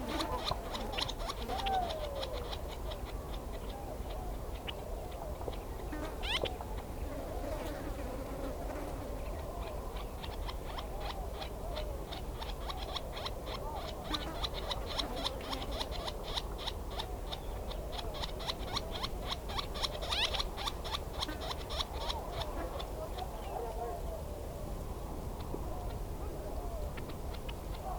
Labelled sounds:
Scissor-tailed Kite (Chelictinia riocourii)